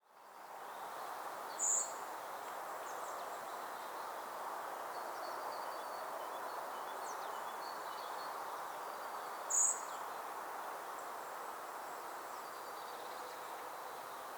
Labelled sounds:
Common Blackbird (Turdus merula)
- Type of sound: call
- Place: Rheindelta - Rheinholz, Gaißau, Vorarlberg, Austria
- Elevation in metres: 420
- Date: 2022-02-18 12:30